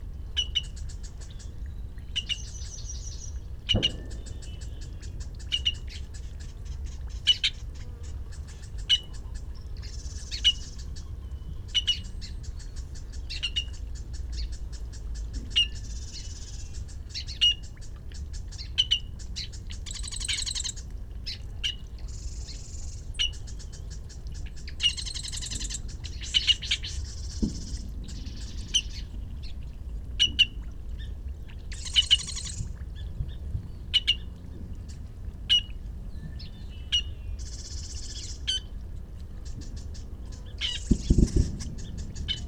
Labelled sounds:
Virginia Rail (Rallus limicola)
- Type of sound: call